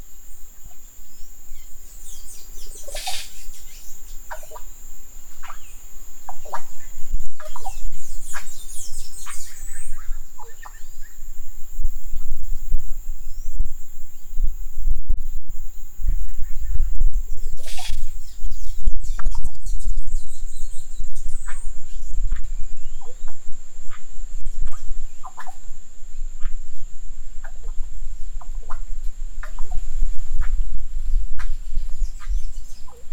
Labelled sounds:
Chestnut-headed Oropendola (Psarocolius wagleri)
- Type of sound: song